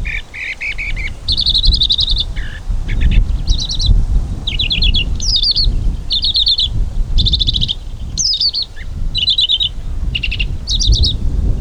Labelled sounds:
Melodious Lark (Mirafra cheniana)